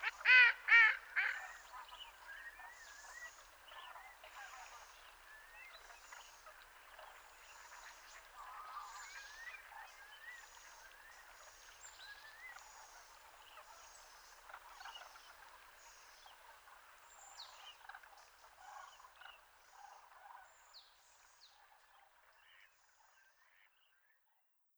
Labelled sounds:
Common Crane (Grus grus)
- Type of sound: call